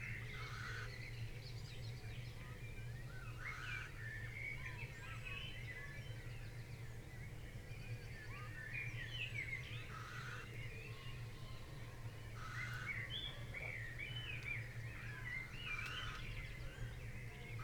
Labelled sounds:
Little Owl (Athene noctua)
- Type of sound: call